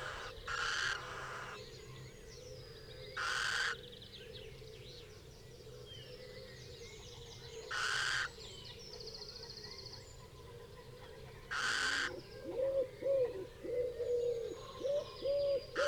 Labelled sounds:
Little Owl (Athene noctua)
- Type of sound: call